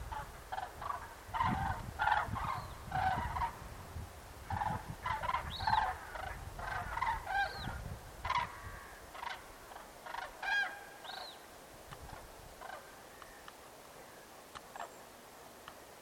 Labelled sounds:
Common Crane (Grus grus)
- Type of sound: call
- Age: adult, juvenile
- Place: Gmina Błonie (near Cholewy), Warsaw West County, Masovian Voivodeship, Poland
- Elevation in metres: 90
- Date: 2024-01-17 09:00
- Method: in the hand
- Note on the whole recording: Adult with juv. Migrating - flying birds